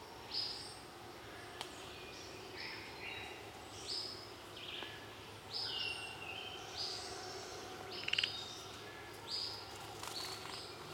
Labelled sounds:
Grey-hooded Flycatcher (Mionectes rufiventris)